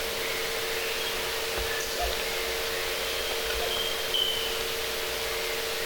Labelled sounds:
Mottled Owl (Strix virgata)
- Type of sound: call
- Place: Costa Rica Bajo Gloria, Genesis II Natural Area, Costa Rica
- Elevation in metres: 2300
- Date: 1992-03-23 04:50